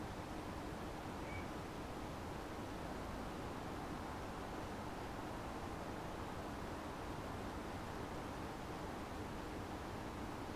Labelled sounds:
Grey Heron (Ardea cinerea)
- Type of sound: flight call, nocturnal flight call
- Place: Great Britain (near London), Greater London, England, United Kingdom
- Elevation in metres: 70
- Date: 2020-09-14 04:00